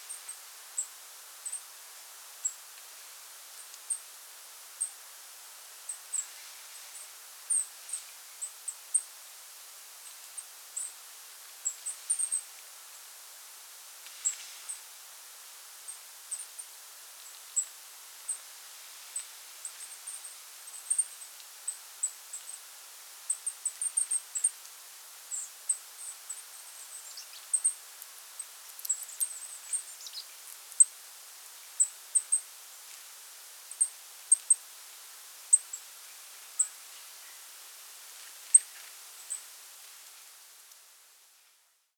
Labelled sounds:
Golden-crowned Kinglet (Regulus satrapa)
- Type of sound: call